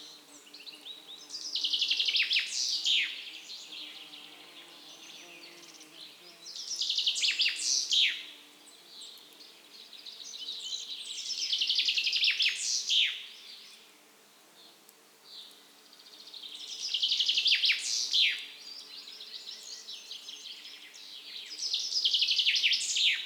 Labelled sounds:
Common Chaffinch (Fringilla coelebs)
- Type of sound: song